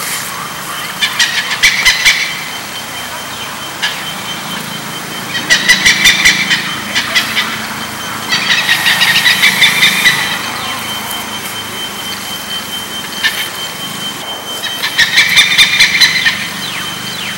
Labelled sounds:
Oriental Pied Hornbill (Anthracoceros albirostris)
- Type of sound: call
- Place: Digboi, Tinsukia, Assam, India
- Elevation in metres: 140
- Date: 2013-11-01 13:00